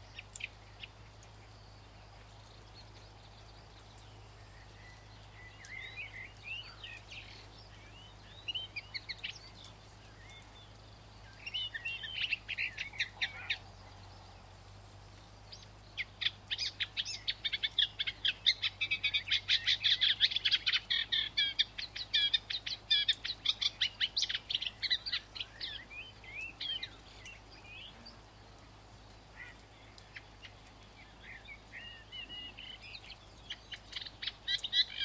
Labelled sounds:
Eurasian Reed Warbler (Acrocephalus scirpaceus)
- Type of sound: song